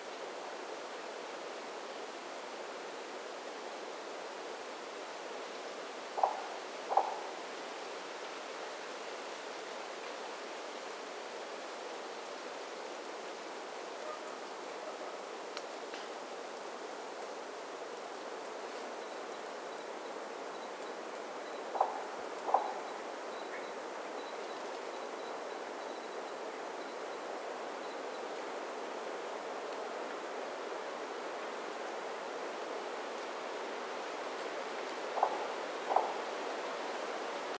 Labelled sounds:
Cinnabar Boobook (Ninox ios)
- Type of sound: song